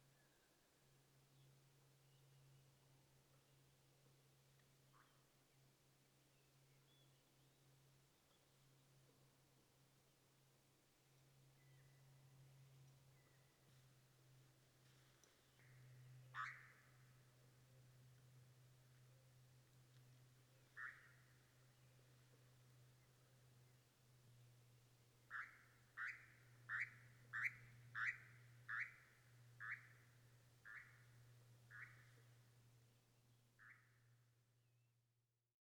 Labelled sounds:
European Nightjar (Caprimulgus europaeus)